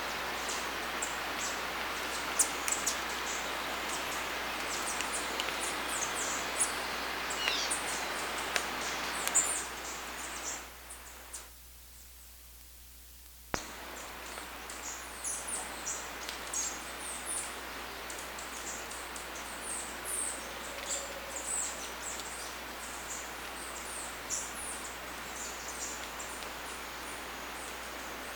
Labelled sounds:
Blue-necked Tanager (Stilpnia cyanicollis)
- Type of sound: song